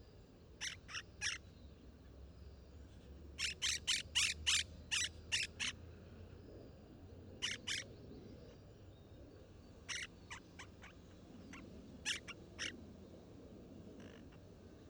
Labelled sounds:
Monk Parakeet (Myiopsitta monachus)
- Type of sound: call